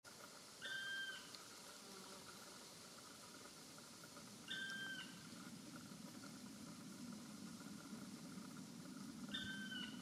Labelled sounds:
Black Woodpecker (Dryocopus martius)
- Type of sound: call
- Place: Jablanik mountain, Serbia
- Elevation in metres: 1100
- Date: 2018-08-18 14:26
- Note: Habitat: mountain forest (Fagus sylvatica). Bird in the canopy. Recording was not altered in any way